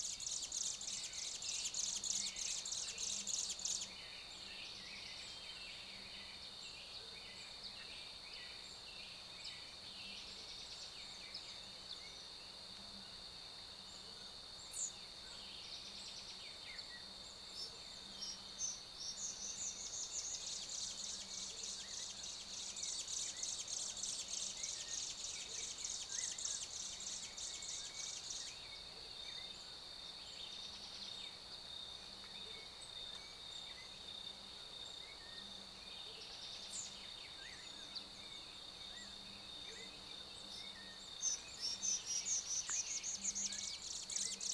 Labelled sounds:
Black-capped Tanager (Stilpnia heinei)
- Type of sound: song